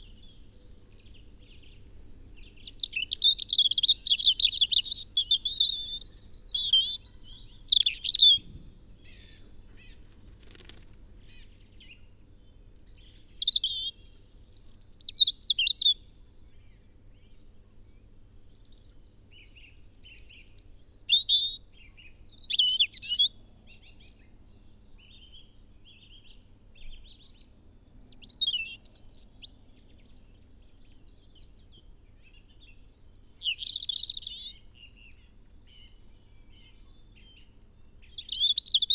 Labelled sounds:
European Robin (Erithacus rubecula)
- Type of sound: song
- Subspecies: melophilus
- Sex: male
- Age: adult
- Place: Ryedale District, (near Helperthorpe), North Yorkshire, England, United Kingdom
- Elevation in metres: 80
- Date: 2020-03-08 07:16